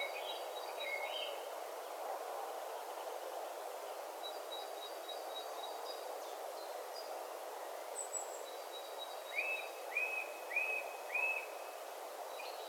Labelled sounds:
Song Thrush (Turdus philomelos)
- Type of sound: song